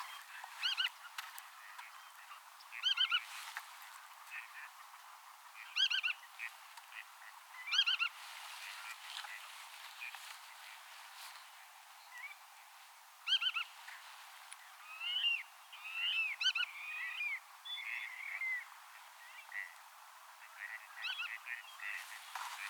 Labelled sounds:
Bar-tailed Godwit (Limosa lapponica)
- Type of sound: flight call
- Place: Vorpommern-Greifswald (near Mesekenhagen), Mecklenburg-Vorpommern, Germany
- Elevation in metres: 0
- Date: 2019-09-24 07:59